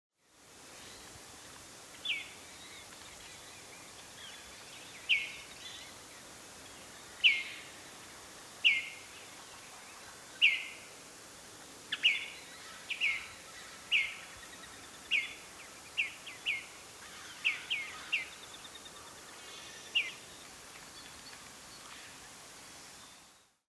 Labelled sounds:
Western Bluebird (Sialia mexicana)
- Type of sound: flight call
- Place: Mount Laguna, Noble Canyon trail, San Diego County, California, United States
- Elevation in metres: 1700
- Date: 2017-02-08 08:37